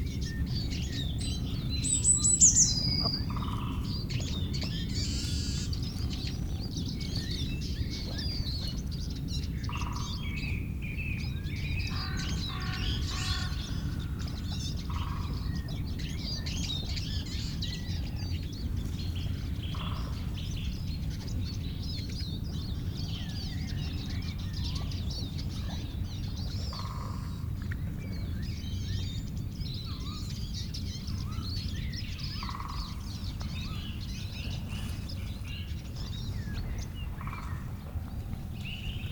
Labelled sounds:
Eurasian Siskin (Spinus spinus)